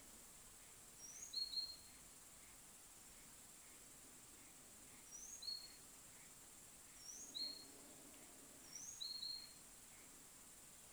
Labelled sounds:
Blyth's Reed Warbler (Acrocephalus dumetorum)
- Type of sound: song